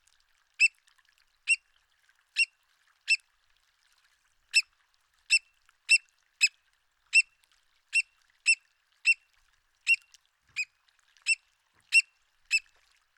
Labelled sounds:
American Oystercatcher (Haematopus palliatus)
- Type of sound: alarm call